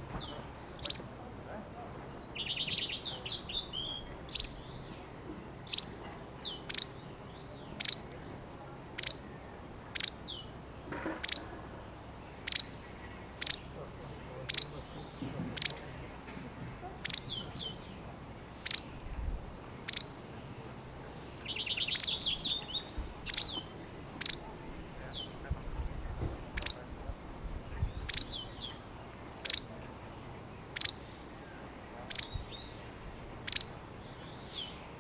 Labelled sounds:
White Wagtail (Motacilla alba)